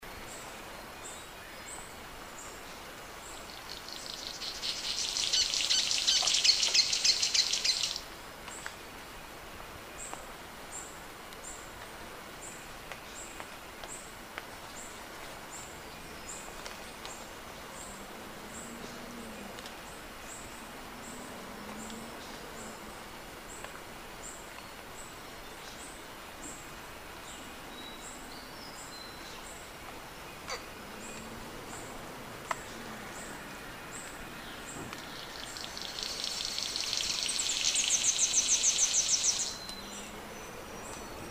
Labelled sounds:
King of Saxony Bird-of-paradise (Pteridophora alberti)
- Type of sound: call, male display call
- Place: near Kumul Lodge, Enga province, Papua New Guinea
- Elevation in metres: 2600
- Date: 2009-08-08 11:00